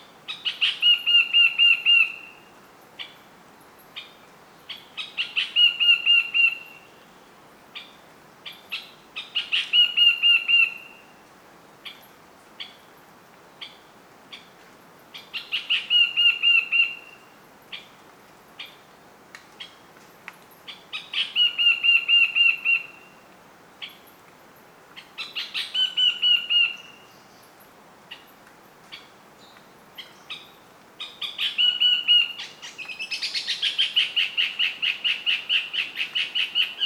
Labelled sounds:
Drongo Fantail (Chaetorhynchus papuensis)
- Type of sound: call